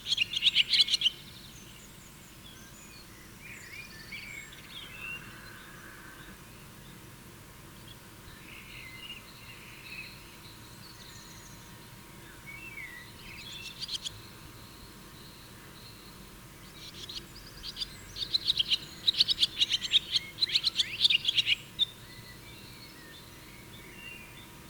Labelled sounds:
Barn Swallow (Hirundo rustica)
- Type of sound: song